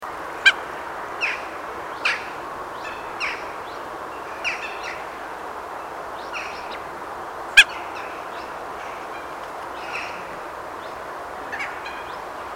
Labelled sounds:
Mandarin Duck (Aix galericulata)
- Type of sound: song
- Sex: female, male
- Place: Warszawa (near Warsaw), Warszawa, Mazowieckie, Poland
- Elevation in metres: 90
- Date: 2013-01-05 12:00
- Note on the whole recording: females in reaction to approaching males